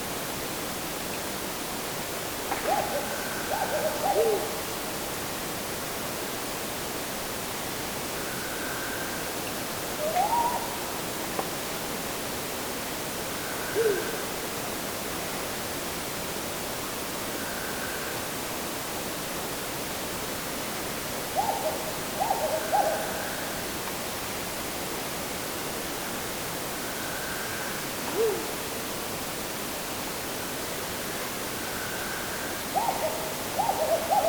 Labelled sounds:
African Wood Owl (Strix woodfordii)
- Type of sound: song